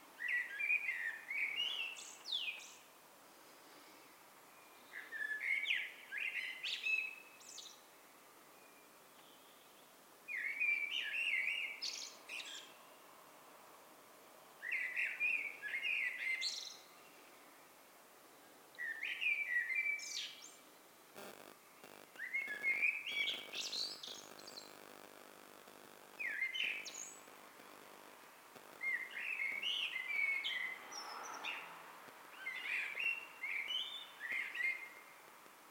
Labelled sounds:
Common Blackbird (Turdus merula)
- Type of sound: song